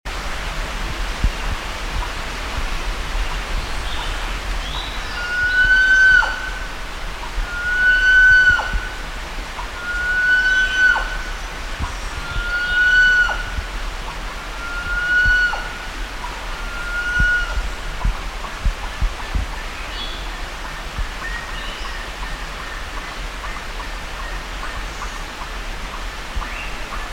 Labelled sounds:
Cauca Guan (Penelope perspicax)